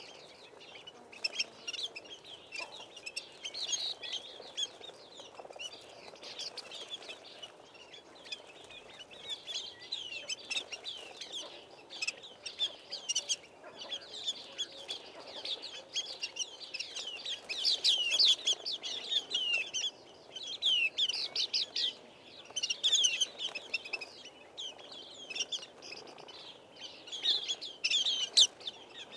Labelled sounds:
Cape White-eye (Zosterops virens)
- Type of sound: call
- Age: adult
- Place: Makana Local Municipality (near KwaNdwanyana), Western District, Eastern Cape, South Africa
- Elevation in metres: 90
- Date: 2021-05-04 09:30
- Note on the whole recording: A flock of Cape White-eyes foraging on small berries in a bush and making contact calls to stay in touch with the flock. Vervet monkey calling in the background in places